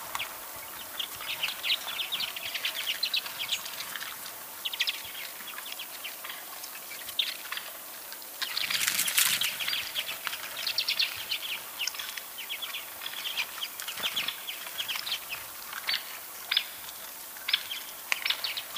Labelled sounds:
Common Redpoll (Acanthis flammea)